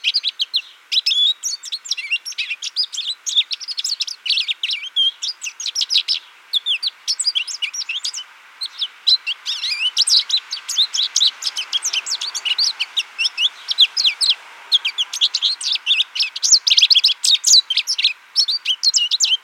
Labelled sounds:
American Goldfinch (Spinus tristis)
- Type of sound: song